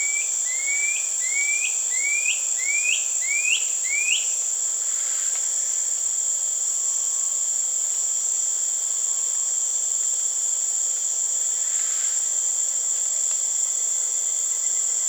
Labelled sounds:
Grey Antwren (Myrmotherula menetriesii)
- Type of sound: song